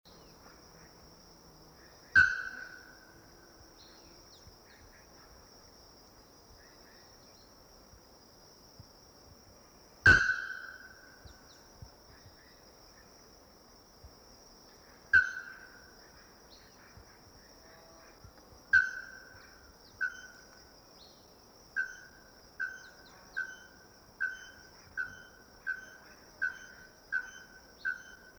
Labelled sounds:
Bare-throated Bellbird (Procnias nudicollis)
- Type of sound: song
- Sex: male
- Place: Km 2 (Bosque Encantado), RN Bosque Mbaracayú, Paraguay
- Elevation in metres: 200
- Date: 1996-08-06 08:57
- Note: Bosque Alto, macho adulto posado en dosel. A unos 40 metros otro macho adulto en silencio. 21ºC, cielo parcialmente cubierto. De fonodo Turdus leucomelas, Contopus cinereus, Cacicus haemorrhous